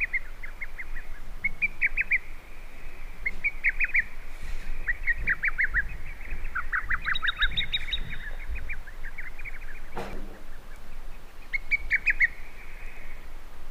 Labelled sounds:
Lesser Cuckoo (Cuculus poliocephalus)
- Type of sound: song